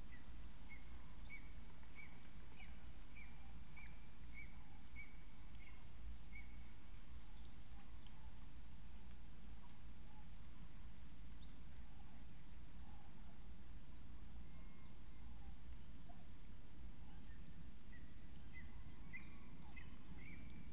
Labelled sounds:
Greater Spotted Eagle (Clanga clanga)